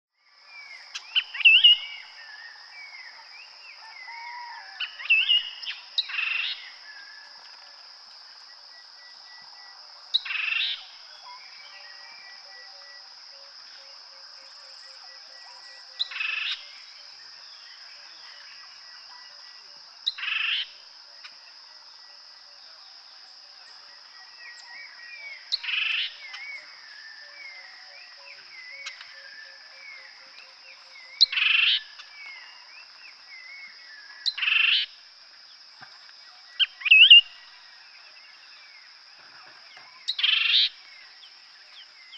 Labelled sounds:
White-winged Black Tit (Melaniparus leucomelas)
- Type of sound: call
- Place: Chiengi-Kaputa road, Luapula province, Zambia
- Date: 2016-09-20 07:00